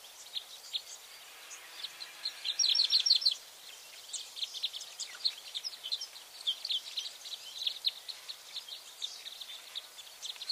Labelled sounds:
Red Crossbill (Loxia curvirostra)